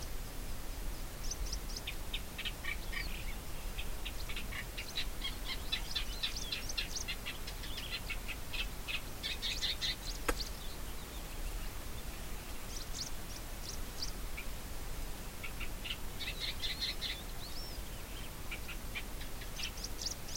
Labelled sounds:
Great Reed Warbler (Acrocephalus arundinaceus)
- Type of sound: song
- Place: Graaff-Reinet, Western District, Eastern Cape, South Africa
- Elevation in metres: 800
- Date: 2016-10-28 08:30